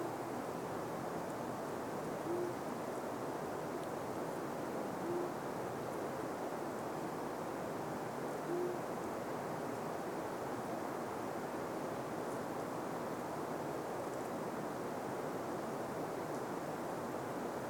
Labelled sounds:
Long-eared Owl (Asio otus)
- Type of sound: song